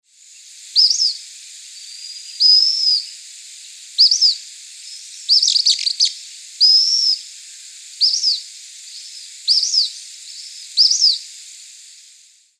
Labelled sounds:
Patagonian Tyrant (Colorhamphus parvirostris)
- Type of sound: song
- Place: PN Lago Puelo, Chubut, Argentina